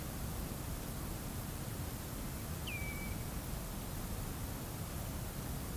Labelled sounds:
Common Redshank (Tringa totanus)
- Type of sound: call, flight call, nocturnal flight call
- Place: Filey, North Yorkshire, England, United Kingdom
- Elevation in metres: 40
- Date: 2022-05-16 23:06